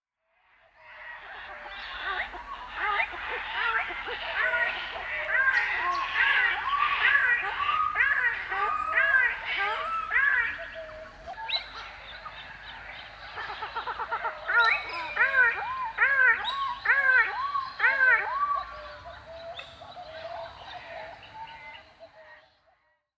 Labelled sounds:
Grey-crowned Babbler (Pomatostomus temporalis)
- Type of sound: song
- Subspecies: temporalis
- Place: Artemis Station, Queensland, Australia
- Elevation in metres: 110
- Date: 2018-08-28 07:30